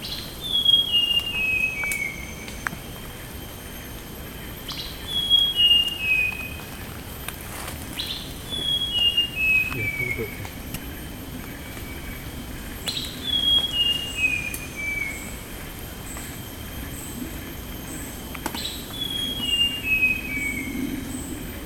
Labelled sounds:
Moustached Babbler (Malacopteron magnirostre)
- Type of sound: song
- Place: Johor (near Mersing), Johor, Malaysia
- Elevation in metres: 50
- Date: 2019-05-19 09:48